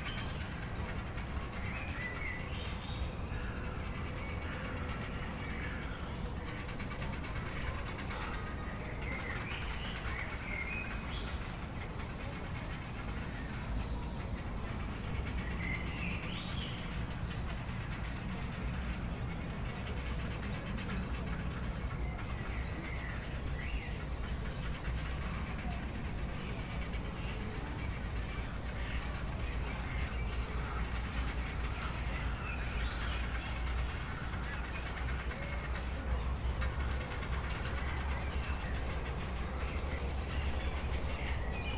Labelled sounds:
Grey Heron (Ardea cinerea)